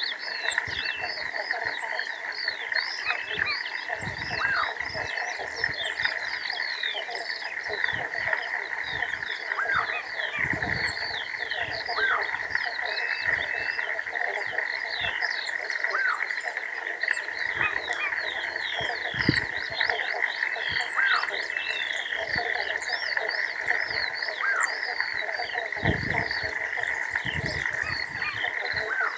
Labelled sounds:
Australian Crake (Porzana fluminea)